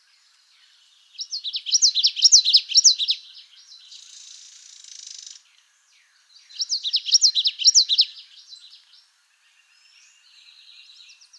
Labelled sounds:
Common Yellowthroat (Geothlypis trichas)
- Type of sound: song